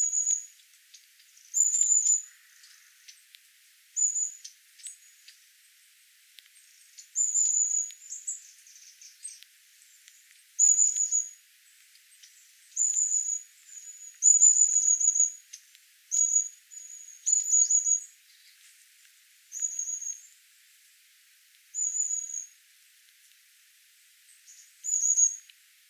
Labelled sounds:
Long-tailed Tit (Aegithalos caudatus)
- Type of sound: call